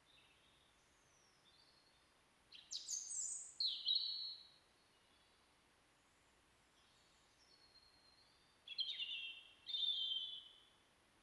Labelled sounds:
European Robin (Erithacus rubecula)
- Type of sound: song